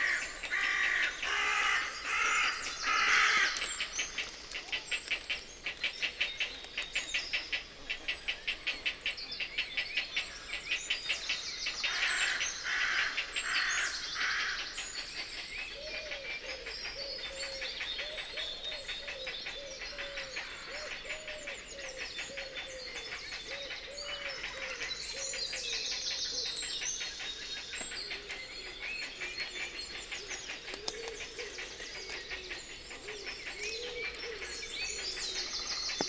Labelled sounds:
Grey Heron (Ardea cinerea)